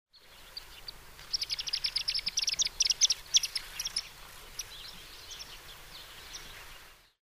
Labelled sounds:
African Silverbill (Euodice cantans)
- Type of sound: call
- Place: Oman, Mudayy
- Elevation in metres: 550
- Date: 2023-01-24 09:30